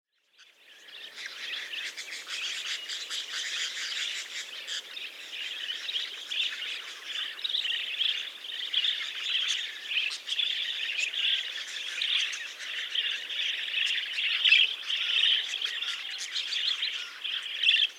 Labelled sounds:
Budgerigar (Melopsittacus undulatus)
- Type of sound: call
- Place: Sturt NP, Olive Downs area, New South Wales, Australia
- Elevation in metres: 190
- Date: 2020-08-25 07:00